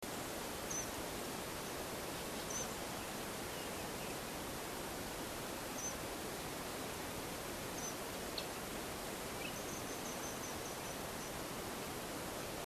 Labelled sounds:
Yellow-bellied Waxbill (Coccopygia quartinia)
- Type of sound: call
- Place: Chilomo Forest, Ethiopia
- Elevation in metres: 2543
- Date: 2010-03-14